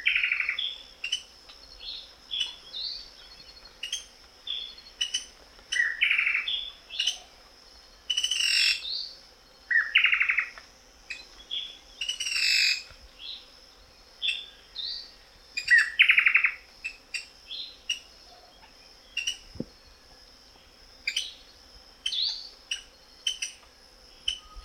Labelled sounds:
Snethlage's Tody-Tyrant (Hemitriccus minor)